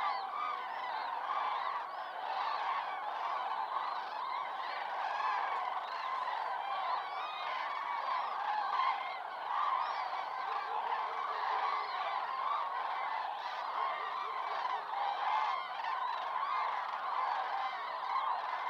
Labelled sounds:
Common Crane (Grus grus)